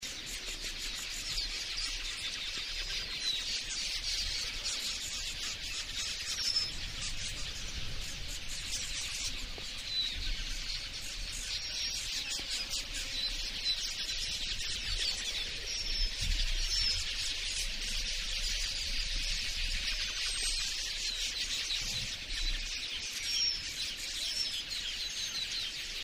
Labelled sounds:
Red-billed Quelea (Quelea quelea)
- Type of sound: call
- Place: Mashatu Game Reserve, Botswana
- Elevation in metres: 588
- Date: 2009-02-16 17:15